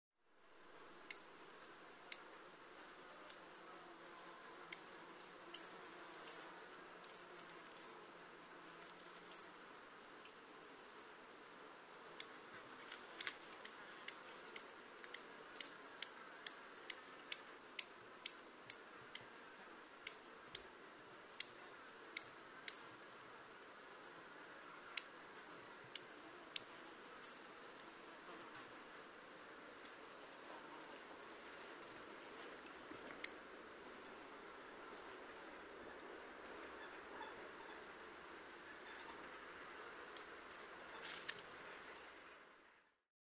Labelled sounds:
Slaty Brushfinch (Atlapetes schistaceus)